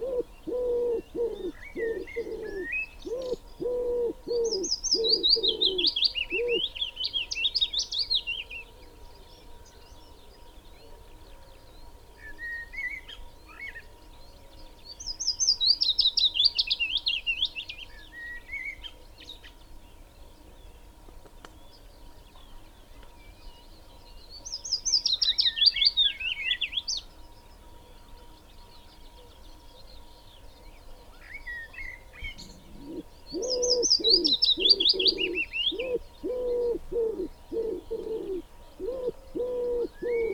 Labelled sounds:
Willow Warbler (Phylloscopus trochilus)
- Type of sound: song